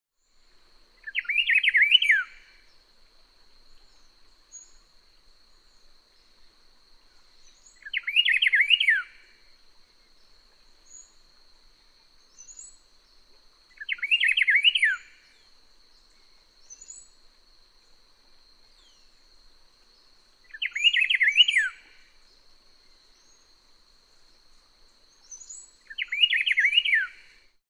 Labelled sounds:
Rufous-browed Peppershrike (Cyclarhis gujanensis)
- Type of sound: song
- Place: Finca Rubel Chaim, Alta Verapaz, Guatemala
- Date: 2024-02-18 07:00